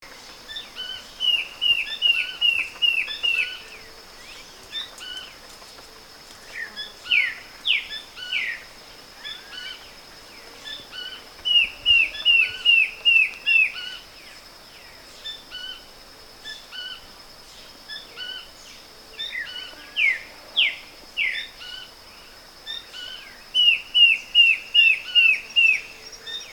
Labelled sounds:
Blue-lored Antbird (Percnostola immaculata)
- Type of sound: song
- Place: Laguna Tabacal, Colombia
- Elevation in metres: 2100
- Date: 2010-01-23 11:00